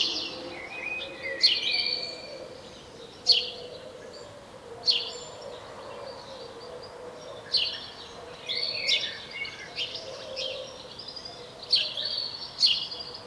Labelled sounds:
House Sparrow (Passer domesticus)
- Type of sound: call